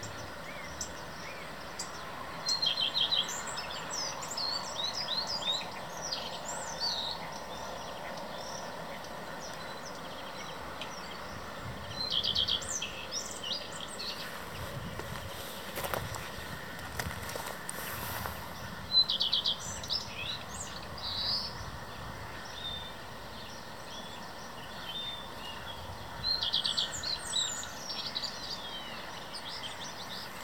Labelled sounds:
Common Redstart (Phoenicurus phoenicurus)